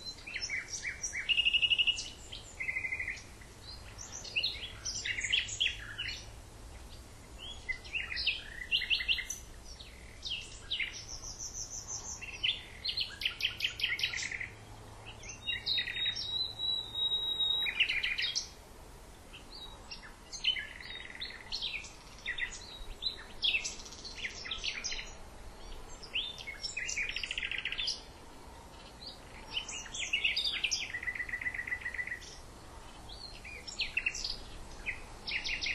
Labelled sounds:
Common Nightingale (Luscinia megarhynchos)
- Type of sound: song